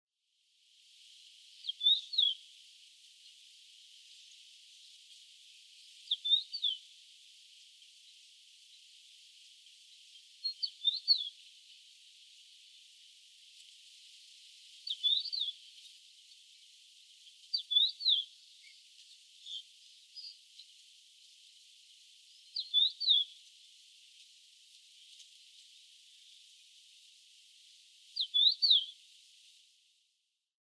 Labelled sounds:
Common Rosefinch (Carpodacus erythrinus)
- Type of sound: song
- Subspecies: roseatus
- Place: Yila Grassland, Shangri-la, Diqing, Yunnan, China
- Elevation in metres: 3300
- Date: 2021-07-11 11:00